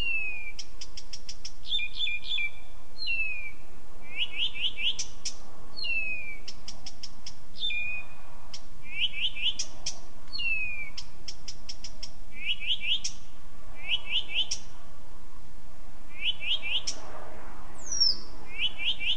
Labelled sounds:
Blyth's Reed Warbler (Acrocephalus dumetorum)
- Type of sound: song